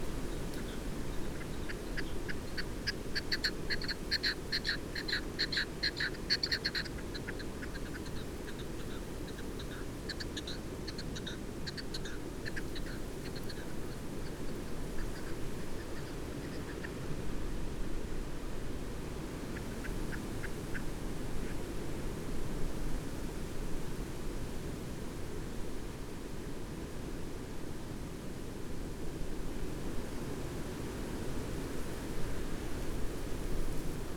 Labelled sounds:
Red-legged Partridge (Alectoris rufa)
- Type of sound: call
- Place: Ryedale District (near Helperthorpe), North Yorkshire, England, United Kingdom
- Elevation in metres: 80
- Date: 2011-09-11 07:35
- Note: Red-legged partridge call ... not filtered ... parabolic ... windy